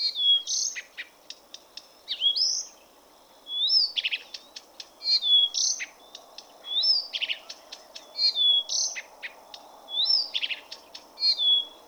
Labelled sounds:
Blyth's Reed Warbler (Acrocephalus dumetorum)